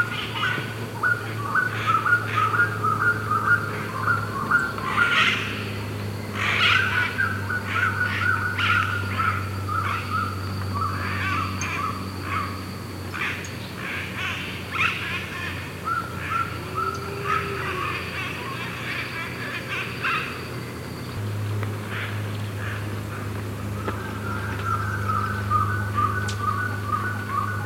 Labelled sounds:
Rufous-fronted Wood Quail (Odontophorus erythrops)
- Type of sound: song